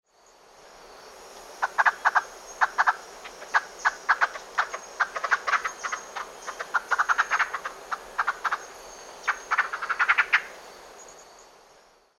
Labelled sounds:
Song Wren (Cyphorhinus phaeocephalus)
- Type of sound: alarm call
- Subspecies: phaeocephalus
- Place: Esmeraldas: Playa de Oro, foothill zone ca. 7 km E of village, Río Santiago, Ecuador
- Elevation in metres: 150
- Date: 1997-09-11